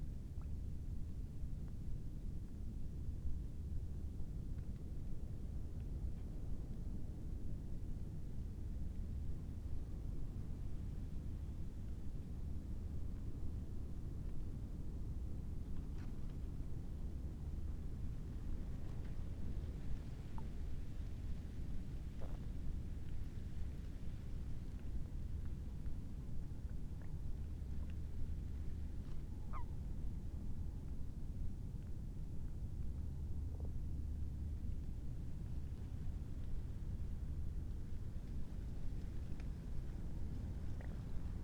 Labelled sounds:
Common Frog (Rana temporaria)
- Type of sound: advertisement call